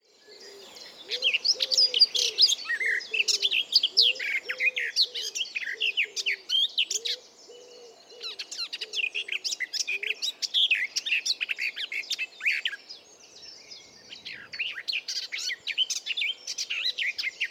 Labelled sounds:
Garden Warbler (Sylvia borin)
- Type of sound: song
- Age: adult
- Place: Basildon District (near Billericay), Essex, England, United Kingdom
- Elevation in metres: 70
- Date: 2020-05-02 06:30
- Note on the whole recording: The bird was in an area of scrub and trees, singing from close to the top of a tree